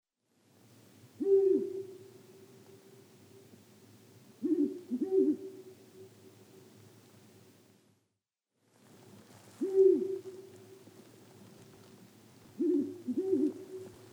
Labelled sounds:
Ural Owl (Strix uralensis)
- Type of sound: song
- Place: Östervåla area, Uppland, Sweden
- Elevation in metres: 50
- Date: 2012-03-14 19:15
- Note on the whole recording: Two cuts; intervals between calls shortened. Spontaneous song. Same bird as on XC96859